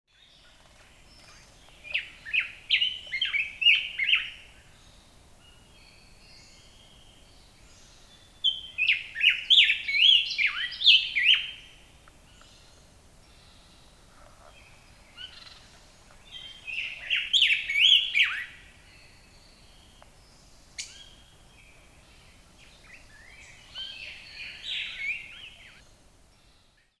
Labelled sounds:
Black-headed Grosbeak (Pheucticus melanocephalus)
- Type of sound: song
- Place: Cougar Mountain, King Co., WA, United States
- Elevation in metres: 434
- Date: 2009-06-07 8:12